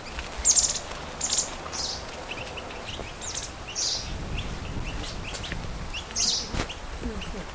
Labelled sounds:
Sri Lanka White-eye (Zosterops ceylonensis)
- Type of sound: call
- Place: Horton Plains, Sri Lanka
- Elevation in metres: 2100
- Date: 2014-12-13 08:00